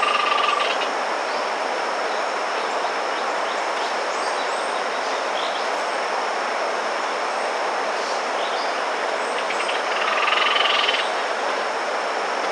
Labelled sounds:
Crescent-chested Babbler (Cyanoderma melanothorax)
- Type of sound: song